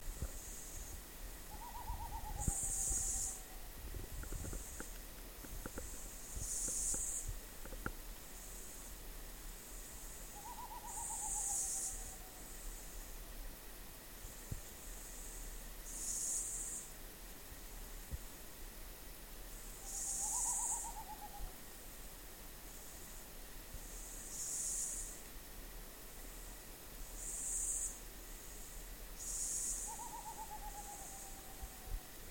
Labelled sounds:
White-throated Screech Owl (Megascops albogularis)
- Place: Angostura. Antioquia, Colombia
- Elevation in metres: 2600
- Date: 2010-04-15 7:05